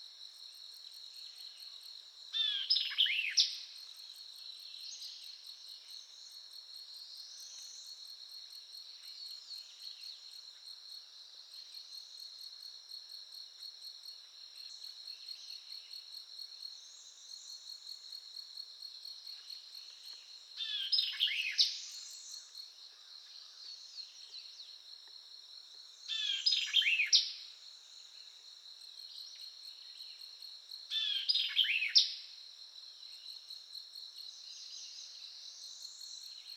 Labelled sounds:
White-eyed Vireo (Vireo griseus)
- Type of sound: vesper song